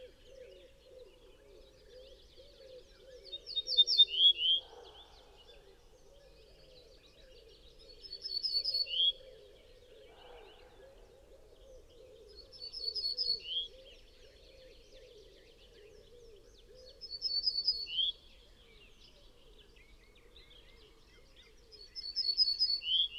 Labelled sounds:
Ortolan Bunting (Emberiza hortulana)
- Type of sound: song